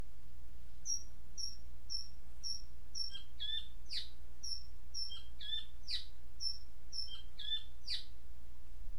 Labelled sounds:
South Island Saddleback (Philesturnus carunculatus)
- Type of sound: song
- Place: Otaki, Marlborough District, Marlborough, New Zealand
- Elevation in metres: 10
- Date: 2015-10-19 17:00
- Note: Bird was very short in a tree singing, then flew off again